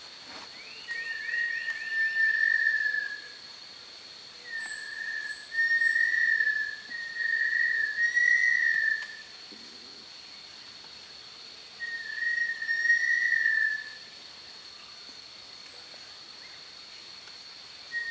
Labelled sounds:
Little Tinamou (Crypturellus soui)
- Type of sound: song
- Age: adult
- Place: Taquaral de Goiás, Taquaral de Goiás, Goiás, Brazil
- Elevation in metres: 750
- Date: 2023-02-28 7:29
- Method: in the hand